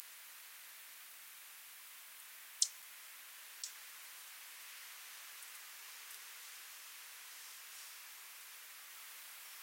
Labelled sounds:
Dusky Warbler (Phylloscopus fuscatus)
- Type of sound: call
- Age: adult
- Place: Calolziocorte, Provincia di Lecco, Lombardia, Italy
- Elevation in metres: 200
- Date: 2020-12-22 12:58
- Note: Filtering: traffic and road noise filtered. Habitat: lake shore. The bird moved among reeds, perching on shrubs and reeds, and on the ground. Bird feeded on small insects. Repeated sequences: typical calls